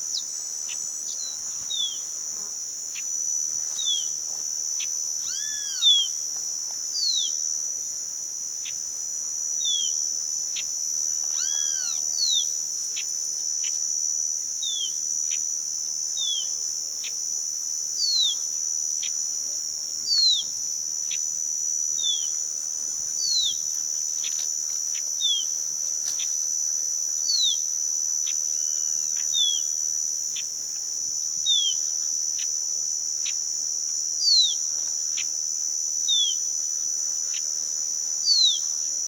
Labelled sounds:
Greyish Baywing (Agelaioides badius)